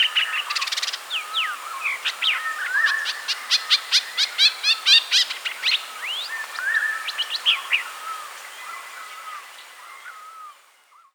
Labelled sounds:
Ashy Woodswallow (Artamus fuscus)